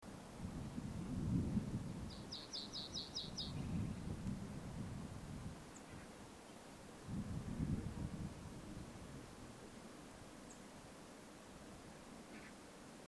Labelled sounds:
White-capped Bunting (Emberiza stewarti)
- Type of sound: call, song
- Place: Kokpek Pass, Shelek, Kazakhstan
- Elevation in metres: 1500
- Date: 2007-05-06 13:00